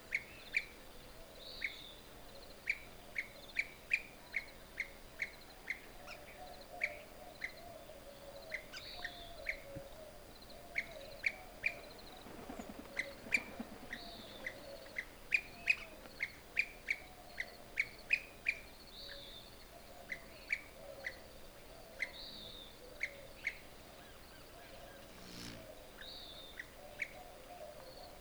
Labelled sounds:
Brown-crested Flycatcher (Myiarchus tyrannulus)
- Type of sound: call